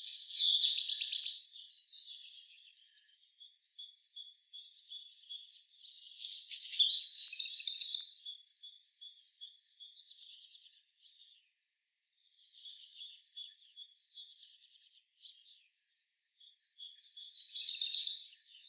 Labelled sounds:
Black Redstart (Phoenicurus ochruros)
- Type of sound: song